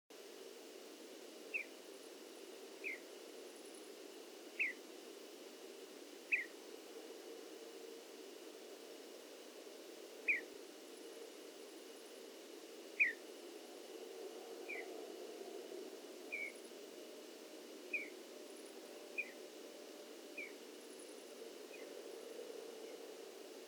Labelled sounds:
Eurasian Dotterel (Charadrius morinellus)
- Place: Ombrée d'Anjou, Maine-et-Loire, Pays de la Loire, France
- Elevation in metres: 80
- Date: 2020-08-11 03:52